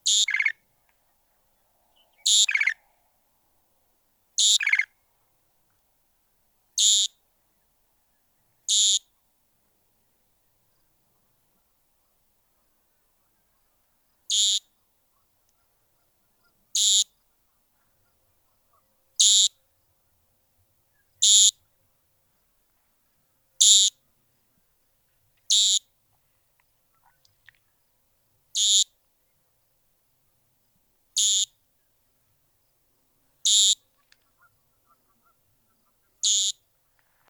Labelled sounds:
Loggerhead Shrike (Lanius ludovicianus)
- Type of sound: song